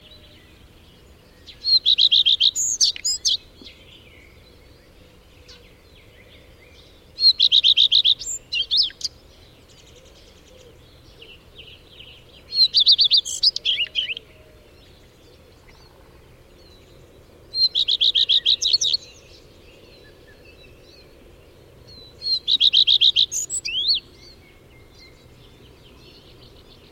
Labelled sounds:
Common Redstart (Phoenicurus phoenicurus)
- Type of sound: song
- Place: Dedova - Humperky, Czech-Moravian Highland, Czech Republic
- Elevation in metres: 600
- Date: 2010-04-14 06:20